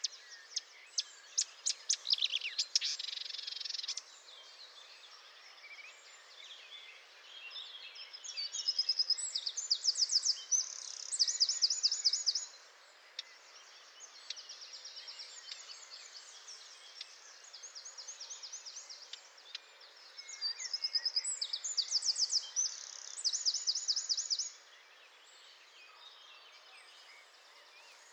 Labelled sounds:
Marsh Warbler (Acrocephalus palustris)